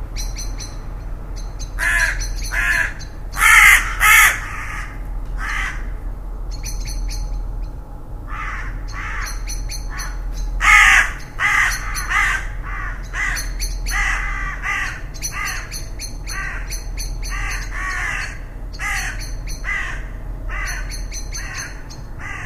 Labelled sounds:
Carrion Crow (Corvus corone)
- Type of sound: call